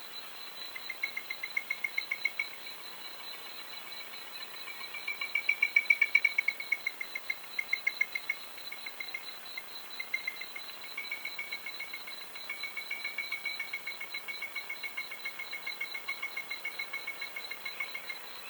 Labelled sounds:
Crested Honey Buzzard (Pernis ptilorhynchus)
- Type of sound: call, rattling call
- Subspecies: orientalis
- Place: Northern Taiwan, Taiwan
- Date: 2021-07-07 08:24